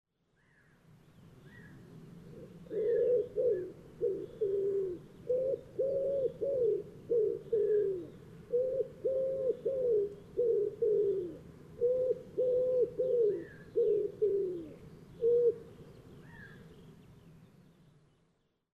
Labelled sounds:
Common Wood Pigeon (Columba palumbus)
- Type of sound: song
- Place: Tykocin, Podlaskie Voivodeship, Poland
- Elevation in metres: 110
- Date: 2019-04-30 13:30